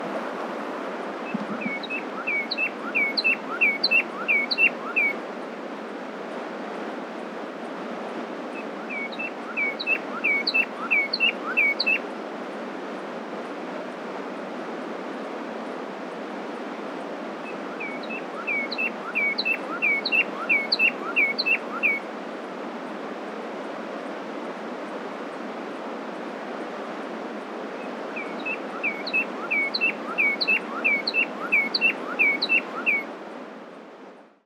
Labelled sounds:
Peruvian Wren (Cinnycerthia peruana)
- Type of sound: song
- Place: Above Leymebamba, Peru
- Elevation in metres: 2500
- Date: 2023-03-19 10:30